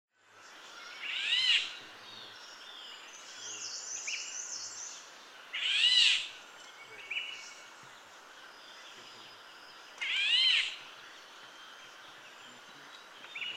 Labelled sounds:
Maroon Oriole (Oriolus traillii)
- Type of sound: call
- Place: Eagle Nest, Lama camp area, Arrunachal Pradesh, India
- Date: 2018-03-30 07:00